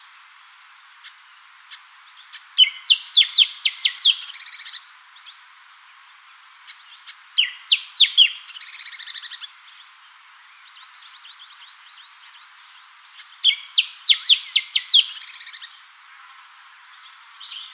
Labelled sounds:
Grey Sunbird (Cyanomitra veroxii)
- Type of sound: alarm call, song
- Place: Near Martindale, Eastern Cape, South Africa
- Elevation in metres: 240
- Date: 2016-08-27 09:56